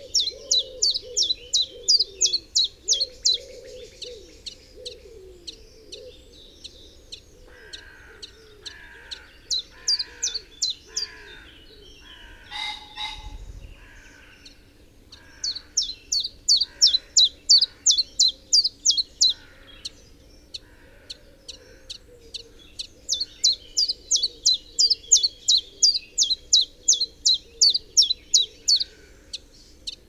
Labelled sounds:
Common Chiffchaff (Phylloscopus collybita)
- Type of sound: song